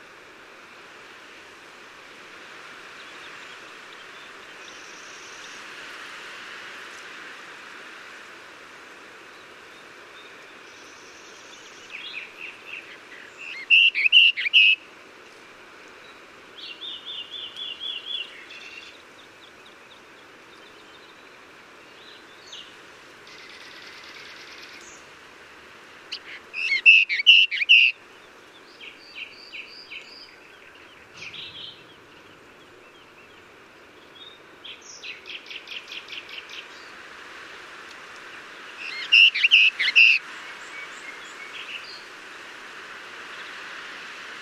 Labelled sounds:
Western Orphean Warbler (Curruca hortensis)
- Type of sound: song